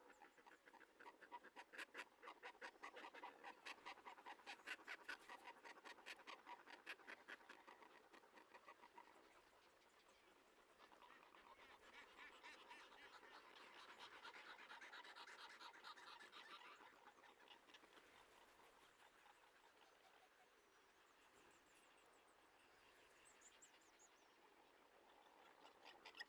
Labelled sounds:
Antarctic Petrel (Thalassoica antarctica)